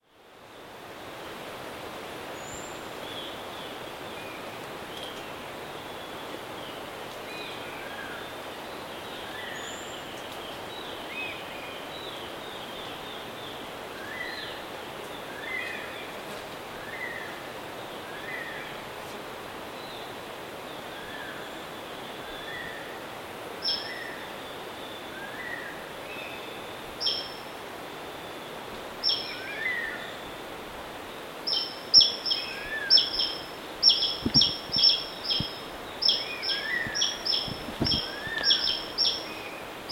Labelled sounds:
Crested Serpent Eagle (Spilornis cheela)
- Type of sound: flight call
- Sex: female, male
- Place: Gede Pangrango National Park, West Java Province, Java, Indonesia
- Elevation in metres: 1700
- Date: 2015-03-01 11:30